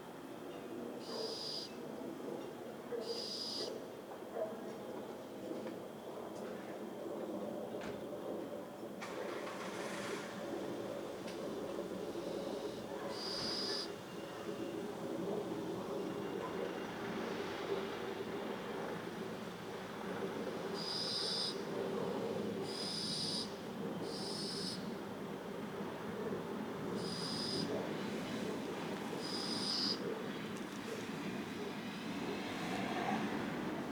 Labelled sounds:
Western Barn Owl (Tyto alba)